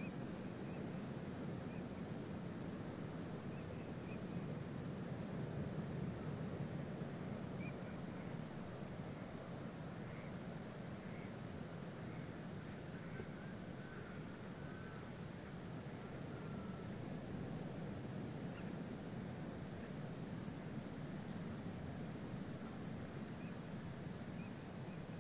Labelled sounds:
Redwing (Turdus iliacus)
- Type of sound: nocturnal flight call